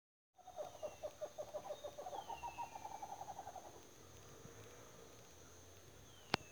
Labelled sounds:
Balsas Screech Owl (Megascops seductus)
- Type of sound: call, song
- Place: Nuevo Urecho, Michoacán, Mexico
- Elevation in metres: 550
- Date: 2017-03-20 19:00